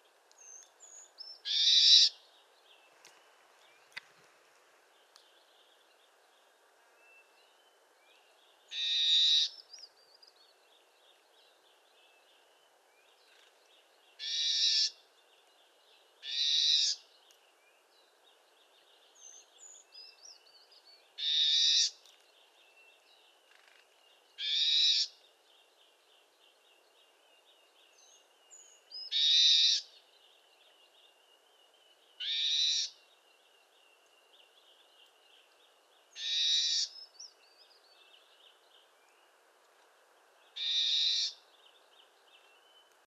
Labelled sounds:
Warbling Vireo (Vireo gilvus)
- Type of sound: alarm call